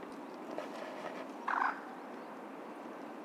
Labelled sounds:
Common Moorhen (Gallinula chloropus)
- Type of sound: call
- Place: Marais de Mousterlin, France
- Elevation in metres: 10
- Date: 2023-12-15 09:00
- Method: in the hand